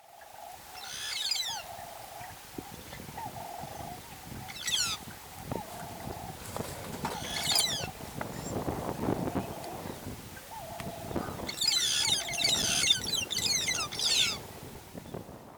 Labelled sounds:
White-headed Buffalo Weaver (Dinemellia dinemelli)
- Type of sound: call
- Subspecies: dinemelli
- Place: Hargeisa airport area, Somaliland, Somalia
- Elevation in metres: 1300
- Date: 2014-04-04 07:00